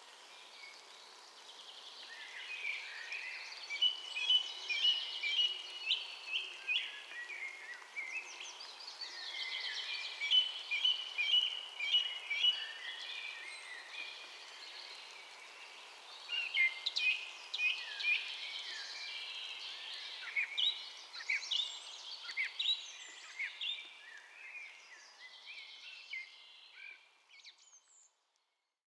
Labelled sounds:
Song Thrush (Turdus philomelos)
- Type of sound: song